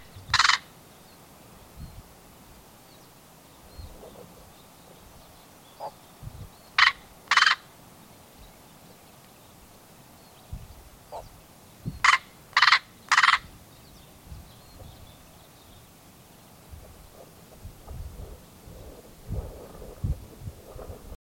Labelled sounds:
Southern Black Korhaan (Afrotis afra)
- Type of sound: call
- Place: West Coast National Park, West Coast DC, Western Cape, South Africa
- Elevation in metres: 50
- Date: 2015-10-16 10:30
- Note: Birding calling from coastal shrubland near a road in a nature reserve in spring